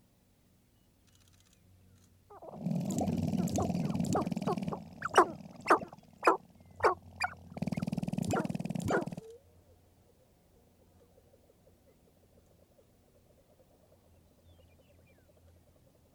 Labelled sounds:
Sharp-tailed Grouse (Tympanuchus phasianellus)
- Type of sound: song